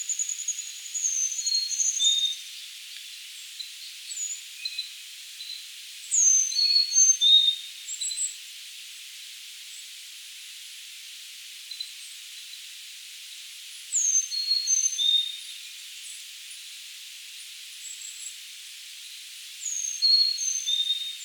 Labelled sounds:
Carolina Chickadee (Poecile carolinensis)
- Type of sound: song
- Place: Radnor Lake State Park (near Brentwood), Davidson County, Tennessee, United States
- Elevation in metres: 240
- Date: 2019-03-30 13:30
- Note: Recorded on: H4n Pro with internal mics Processed on: Audacity 2.3.1